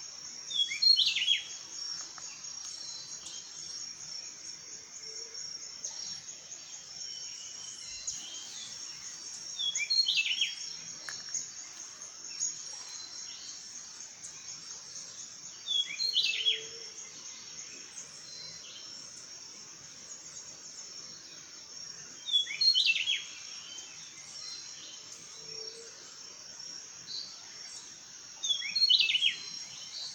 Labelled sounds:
Rufous-breasted Wren (Pheugopedius rutilus)
- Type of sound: song